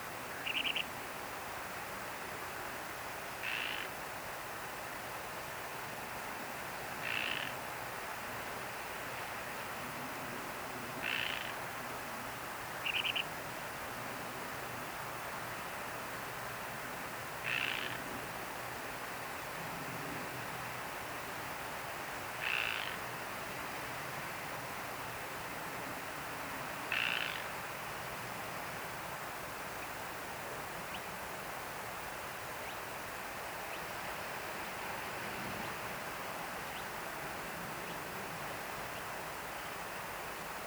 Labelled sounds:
Kentish Plover (Charadrius alexandrinus)
- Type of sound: song